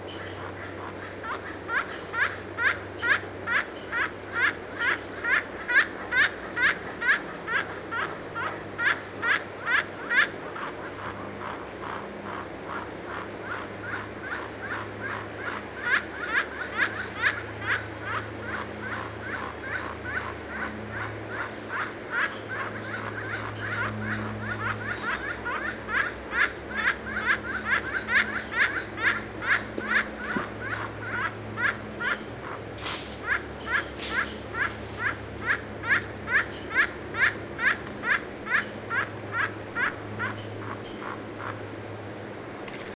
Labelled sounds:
Groove-billed Toucanet (Aulacorhynchus sulcatus)
- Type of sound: song